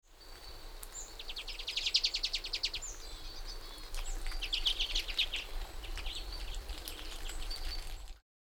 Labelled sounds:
Common Redpoll (Acanthis flammea)
- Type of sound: call
- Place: Gmina Lipowiec Kościelny, mławski, mazowieckie, Poland
- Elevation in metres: 160
- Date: 2017-03-19 10:30